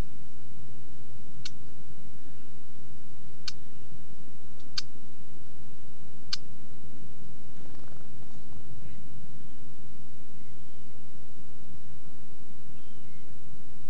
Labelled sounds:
Sedge Warbler (Acrocephalus schoenobaenus)
- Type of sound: call